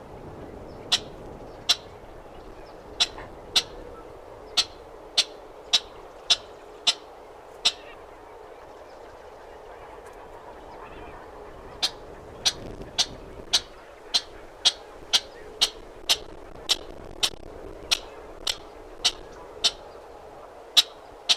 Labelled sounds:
Ridgway's Rail (Rallus obsoletus)
- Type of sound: call